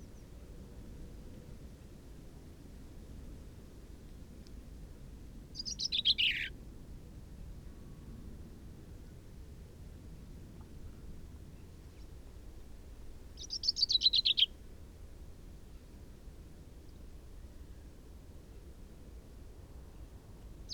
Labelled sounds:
Common Chaffinch (Fringilla coelebs)
- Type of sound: song